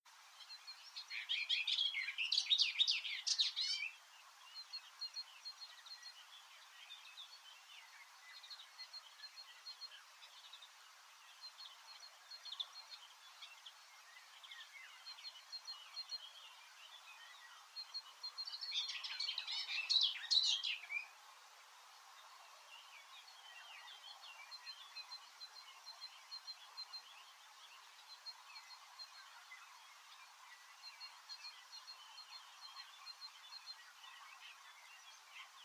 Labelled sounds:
Barred Warbler (Curruca nisoria)
- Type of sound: call, song
- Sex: male
- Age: adult
- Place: Kupina, Općina Oprisavci, Brodsko-posavska županija, Croatia
- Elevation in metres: 80
- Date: 2021-05-09 09:00